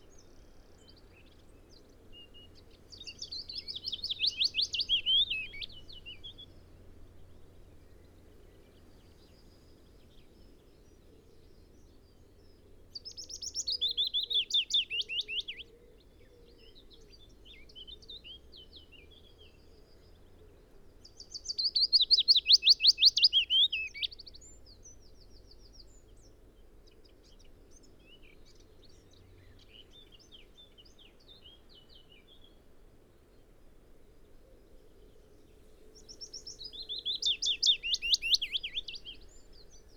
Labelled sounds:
Willow Warbler (Phylloscopus trochilus)
- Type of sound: song